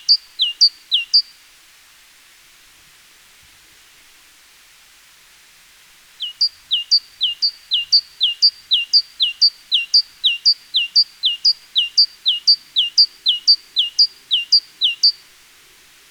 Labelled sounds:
Great Tit (Parus major)
- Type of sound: song